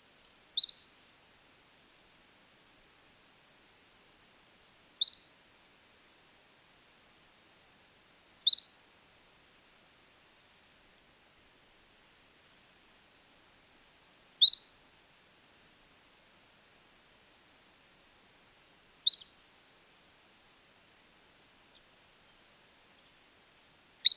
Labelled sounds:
Ochraceous Pewee (Contopus ochraceus)
- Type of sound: song